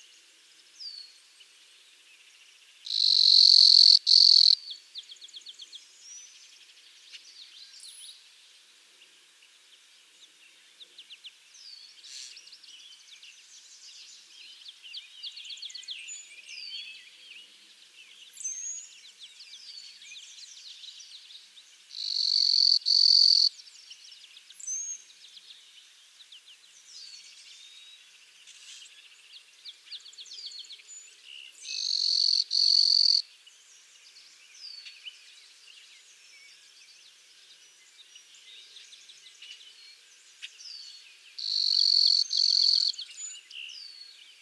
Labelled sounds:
Clay-colored Sparrow (Spizella pallida)
- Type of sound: song